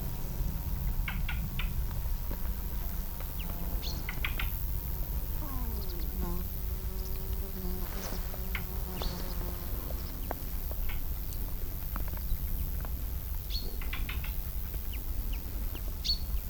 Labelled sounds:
Ring Ouzel (Turdus torquatus)
- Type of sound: call
- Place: Siebensteinkopf, Kvilda, Prachatice, Jihočeský kraj, Czech Republic
- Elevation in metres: 1200
- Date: 2018-09-30 10:02